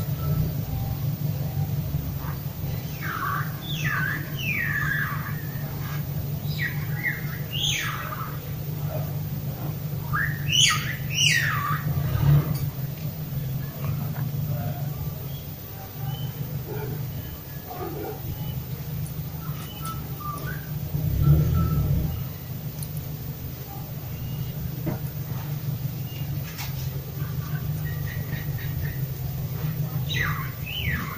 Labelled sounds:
Satin Bowerbird (Ptilonorhynchus violaceus)
- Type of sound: song